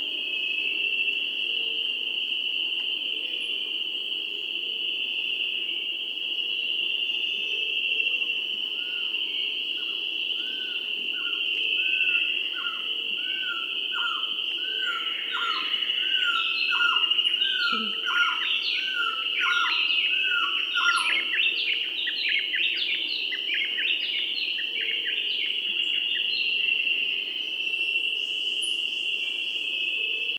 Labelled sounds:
White-tipped Quetzal (Pharomachrus fulgidus)
- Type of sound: song